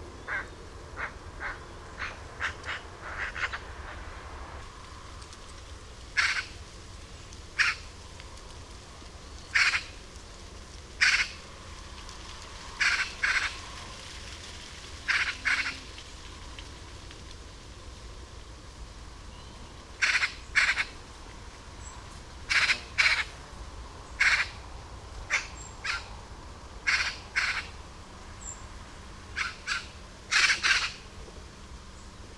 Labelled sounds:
Eurasian Magpie (Pica pica)
- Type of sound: call